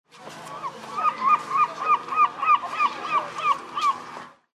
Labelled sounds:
Yellow-legged Gull (Larus michahellis)
- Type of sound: call, domination, song
- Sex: male
- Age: adult
- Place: Bregenz, Bregenz, Vorarlberg, Austria
- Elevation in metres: 400
- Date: 2020-02-22 10:00